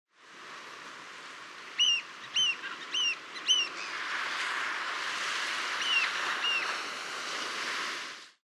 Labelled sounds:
African Oystercatcher (Haematopus moquini)
- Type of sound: call
- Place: Langebaan, Western Cape, South Africa
- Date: 2017-09-25 07:00